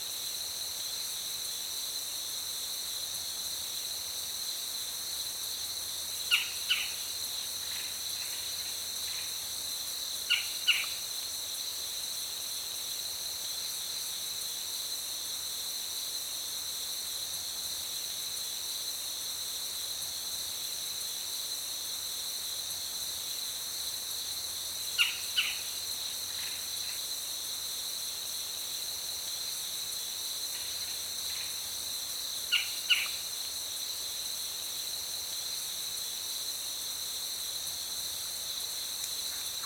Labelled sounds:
Red-bellied Woodpecker (Melanerpes carolinus)
- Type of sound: call